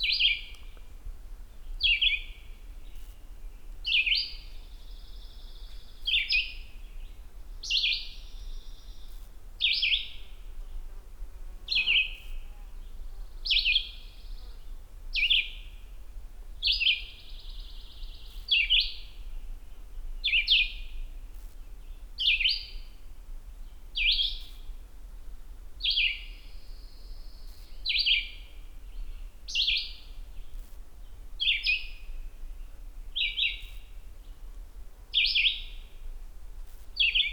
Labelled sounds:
Red-eyed Vireo (Vireo olivaceus)
- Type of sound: song